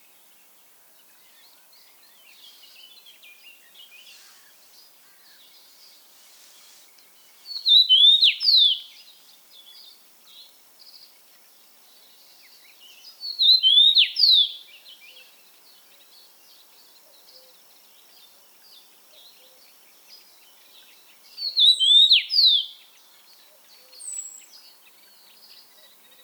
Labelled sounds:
Common Rosefinch (Carpodacus erythrinus)